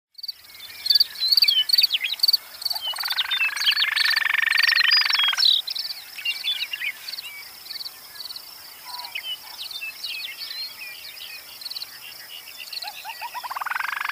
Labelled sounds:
Upland Sandpiper (Bartramia longicauda)
- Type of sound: call
- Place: Grand River NG (near Lodgepole), Perkins County, South Dakota, United States
- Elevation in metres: 800
- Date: 2015-05-27 09:16
- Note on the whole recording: loud and faint calls, on fence post same bird as recording: XC299641